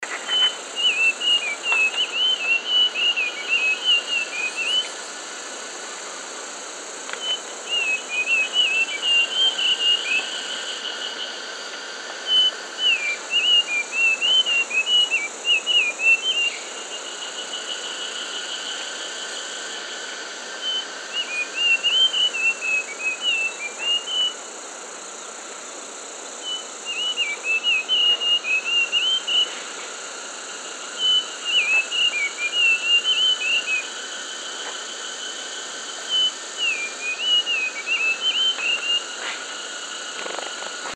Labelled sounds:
Blue-fronted Blue Flycatcher (Cyornis hoevelli)
- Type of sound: song
- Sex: male
- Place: Sulawesi, Lore Lindu, Danau Tambing, Indonesia
- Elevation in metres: 1700
- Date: 2014-10-03 12:18
- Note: Same bird as XC203860